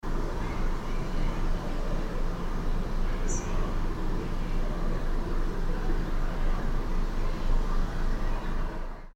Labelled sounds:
European Pied Flycatcher (Ficedula hypoleuca)
- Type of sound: nocturnal flight call
- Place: Pihlajamäki, Helsinki, Uusimaa, Finland
- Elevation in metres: 40
- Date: 2021-08-29 00:24